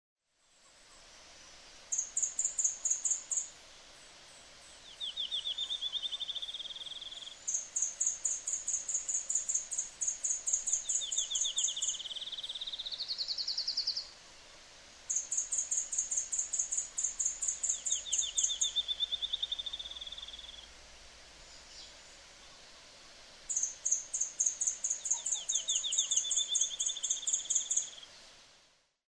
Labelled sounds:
Forest Fody (Foudia omissa)
- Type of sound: call
- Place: Ranomafana National Park, Fianarantsoa, Madagascar
- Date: 2012-10-20 06:00